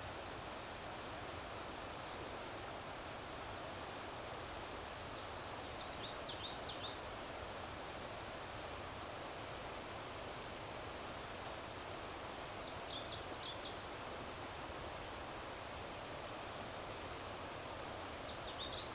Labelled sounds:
Alström's Warbler (Phylloscopus soror)
- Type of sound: song